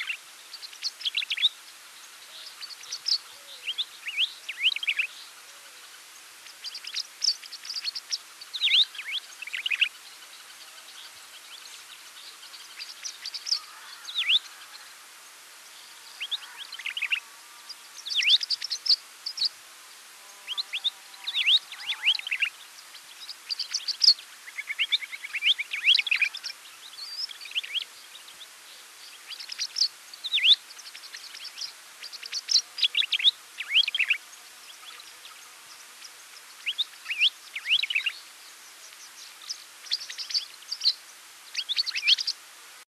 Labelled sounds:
Tawny-headed Swallow (Alopochelidon fucata)